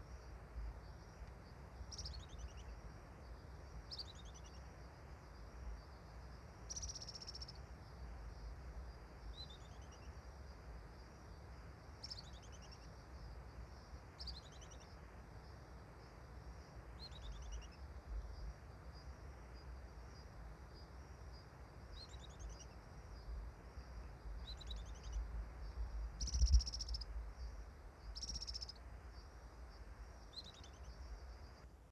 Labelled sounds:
Scaled Antbird (Drymophila squamata)
- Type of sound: call